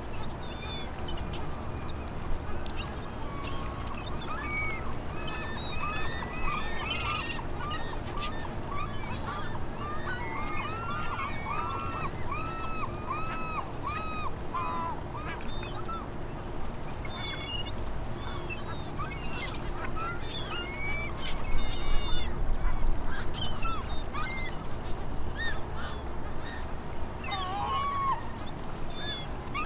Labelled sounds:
Glaucous-winged Gull (Larus glaucescens)
- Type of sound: call